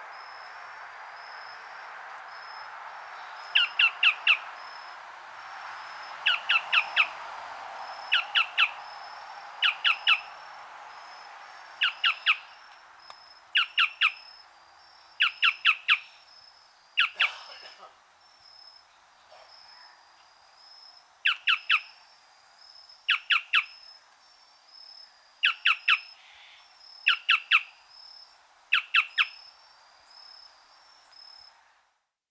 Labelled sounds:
White-crowned Tapaculo (Scytalopus atratus)
- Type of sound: song